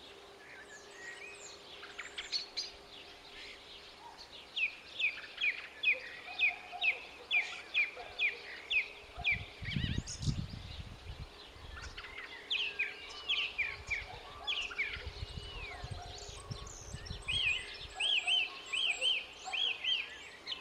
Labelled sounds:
Song Thrush (Turdus philomelos)
- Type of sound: song